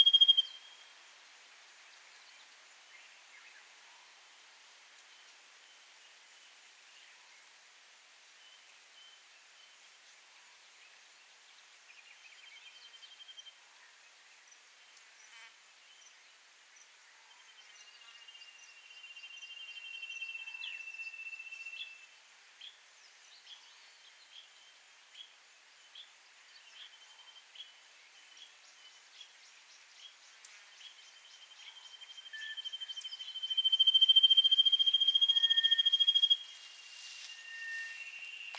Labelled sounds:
Trilling Cisticola (Cisticola woosnami)
- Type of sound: song